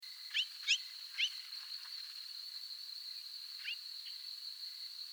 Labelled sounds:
Hepatic Tanager (Piranga hepatica)
- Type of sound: flight call
- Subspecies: hepatica
- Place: Leslie Canyon National Wildlife Refuge, Cochise County, Arizona, United States
- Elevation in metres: 1400
- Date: 2020-09-20 18:12
- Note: flight calls of a female-plumaged bird, a migrant here; short-distance flight, not long-distance active migration